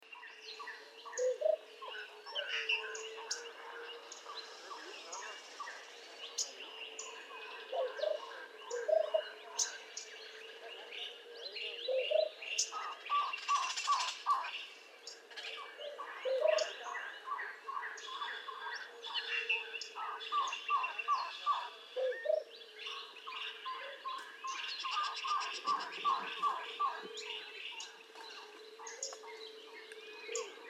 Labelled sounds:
Russet-crowned Motmot (Momotus mexicanus)
- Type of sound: call
- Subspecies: mexicanus
- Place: Panuco Road, Sinaloa, Mexico
- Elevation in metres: 600
- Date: 2019-04-22 06:47
- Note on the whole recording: featuring two birds 6-7 m up on a side branch in midlevels of TDF; two ugly vehicle passages edited out of the mp3 version at 1:10 (11 seconds) and 1:54 (17 seconds)